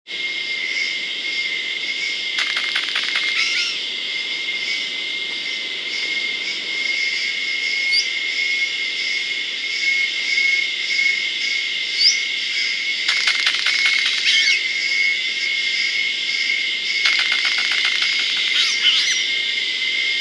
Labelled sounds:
Golden Bowerbird (Prionodura newtoniana)
- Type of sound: display
- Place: Mount Hypipamee NP, Atherton Tableland Qld, Australia
- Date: 2011-12-22 10:20
- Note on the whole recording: Display at bower